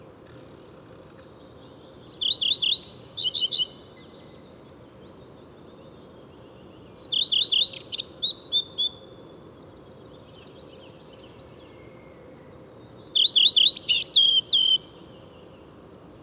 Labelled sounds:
Common Redstart (Phoenicurus phoenicurus)
- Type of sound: song
- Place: Garkalnes pagasts, Latvia
- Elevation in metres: 10
- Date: 2008-05-16 14:43